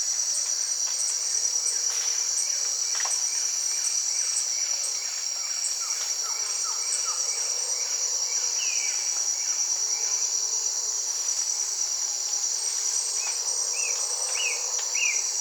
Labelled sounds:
Brown Nunlet (Nonnula brunnea)
- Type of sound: song